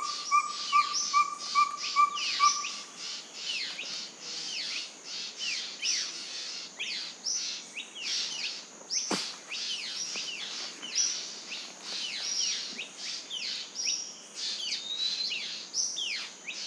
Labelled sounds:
Ferruginous Pygmy Owl (Glaucidium brasilianum)
- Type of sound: song